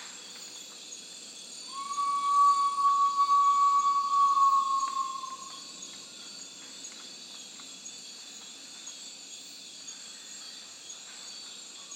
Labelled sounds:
Philippine Megapode (Megapodius cumingii)
- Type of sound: song